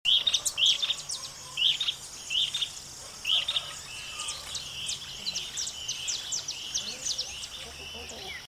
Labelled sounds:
Yellow-bellied Elaenia (Elaenia flavogaster)
- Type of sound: call
- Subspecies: flavogaster
- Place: Granja Villa Luz / Guadalupe, Huila, Colombia
- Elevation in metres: 900
- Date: 2021-03-20 10:30